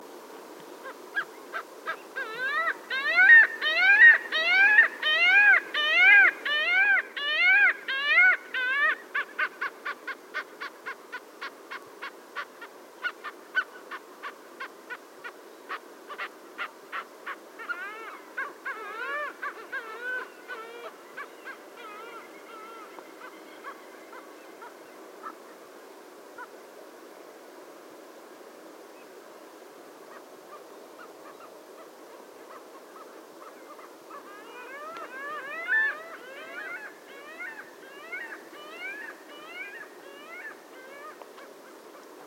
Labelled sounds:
Parasitic Jaeger (Stercorarius parasiticus)
- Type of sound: call, flight call
- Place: Risvika, Tromsø, Troms, Norway
- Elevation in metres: 18
- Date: 2018-07-27 23:00
- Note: Zoom F4 Telinga MKII stereo